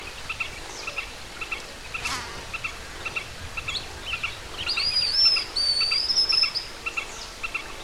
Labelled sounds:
White-naped Xenopsaris (Xenopsaris albinucha)
- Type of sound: song
- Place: Petrolina area, Pernambuco, Brazil
- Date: 2004-01-27 10:00
- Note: ID certainty 100%. (Archiv. tape 302 side B track 47 seq. A)